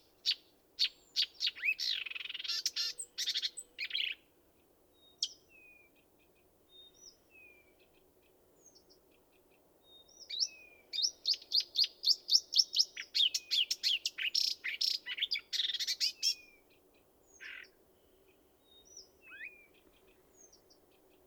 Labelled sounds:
Marsh Warbler (Acrocephalus palustris)
- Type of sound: song